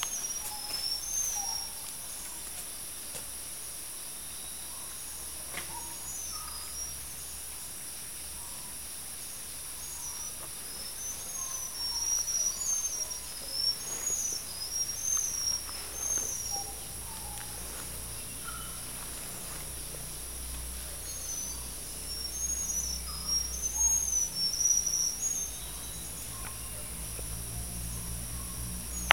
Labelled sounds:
Rufous-browed Flycatcher (Anthipes solitaris)
- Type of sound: song
- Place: Frasers Hill, Malaysia
- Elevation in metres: 1300
- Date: 2018-06-10 16:00
- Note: Appeared to be a small brown flycatcher but unidentified